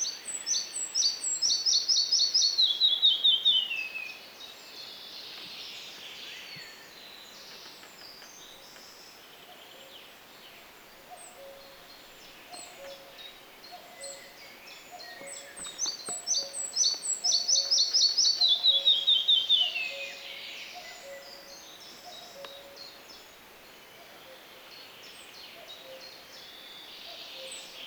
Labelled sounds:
Red-breasted Flycatcher (Ficedula parva)